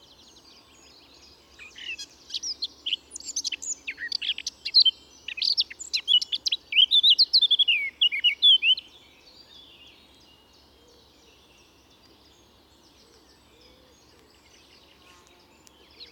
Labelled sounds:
Eurasian Blackcap (Sylvia atricapilla)
- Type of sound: song